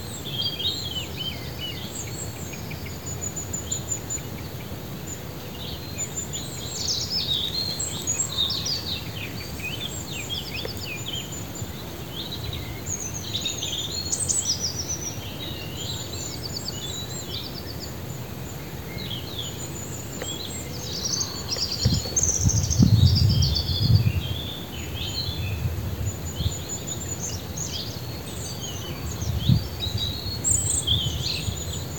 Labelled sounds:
Great Spotted Woodpecker (Dendrocopos major)
- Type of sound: drumming